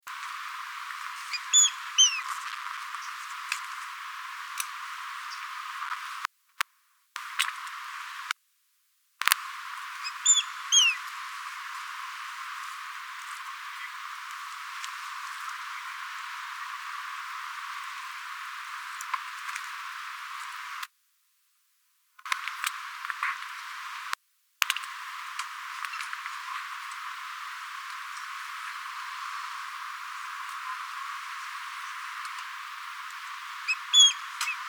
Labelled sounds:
Cuban Black Hawk (Buteogallus gundlachii)
- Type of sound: call
- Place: Cayo Paredon Grande, Camaguey, Cuba
- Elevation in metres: 3
- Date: 2011-02-16 10:54